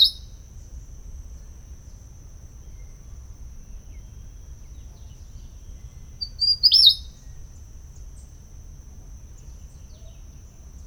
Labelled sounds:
Isthmian Wren (Cantorchilus elutus)
- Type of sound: song